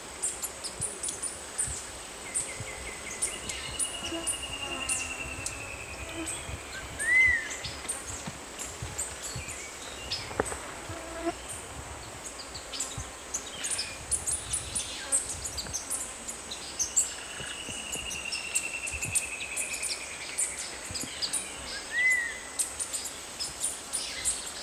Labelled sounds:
Black Hawk-Eagle (Spizaetus tyrannus)
- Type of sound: song